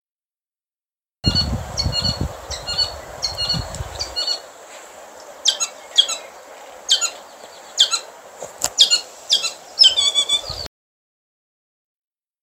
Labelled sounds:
North Island Saddleback (Philesturnus rufusater)
- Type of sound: call
- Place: Tiritiri Matangi Island, Auckland, New Zealand
- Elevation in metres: 70
- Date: 2017-10-25 11:30
- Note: Passing the bird approaching the light house